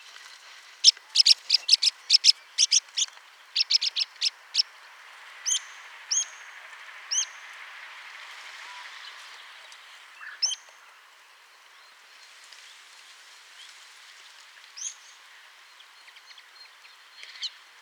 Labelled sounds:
Meadow Pipit (Anthus pratensis)
- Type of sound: alarm call, flight call
- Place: Rogliano, Haute-Corse, Corse, France
- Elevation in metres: 0
- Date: 2019-04-06 07:00